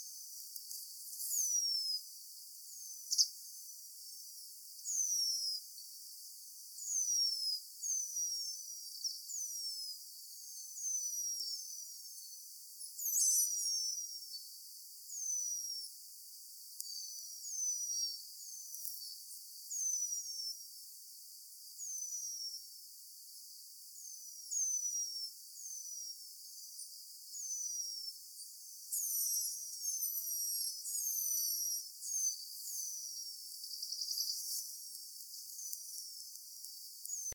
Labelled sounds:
Eurasian Penduline Tit (Remiz pendulinus)
- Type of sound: call